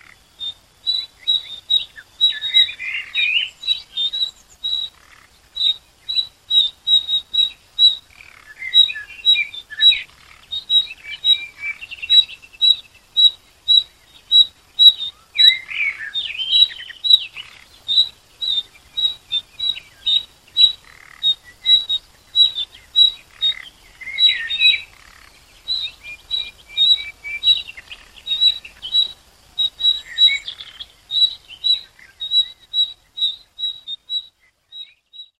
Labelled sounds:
Common Nightingale (Luscinia megarhynchos)
- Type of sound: call